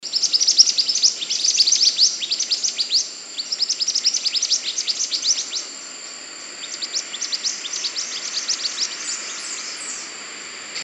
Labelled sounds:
Scarlet Minivet (Pericrocotus speciosus)
- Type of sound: flight call
- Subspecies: minythomelas
- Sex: male
- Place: Simeulue Timur, Kabupaten Simeulue, Aceh, Indonesia
- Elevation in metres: 20
- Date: 2019-09-02 07:56